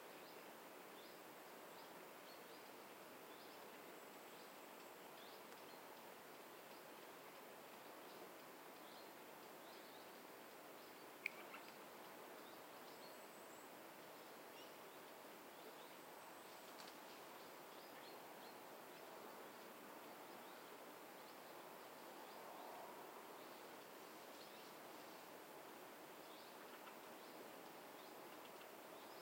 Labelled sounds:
Fieldfare (Turdus pilaris)